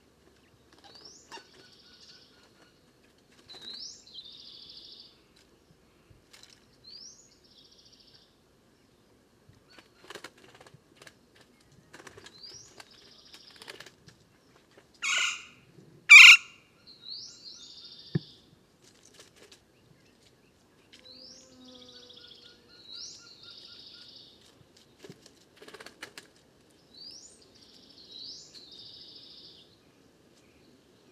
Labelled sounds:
Gila Woodpecker (Melanerpes uropygialis)